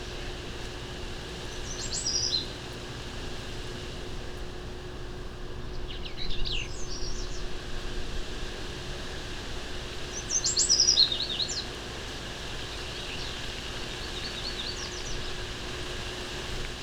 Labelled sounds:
Bell's Vireo (Vireo bellii)
- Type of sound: song
- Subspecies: arizonae
- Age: adult
- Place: Meadow Valley Wash, Lincoln County, Nevada, United States
- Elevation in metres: 950
- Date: 2021-05-11 10:00
- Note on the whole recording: Bird singing in a dense stand of willows, shrubs, and an overstory of cottonwood. Bird was 1 to 3 m in the willows